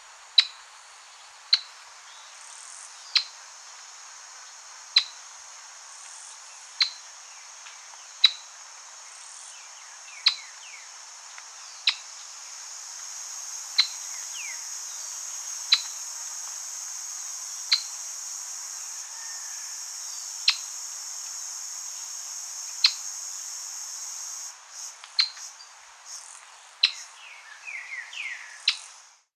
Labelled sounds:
Maranon Crescentchest (Melanopareia maranonica)
- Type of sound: call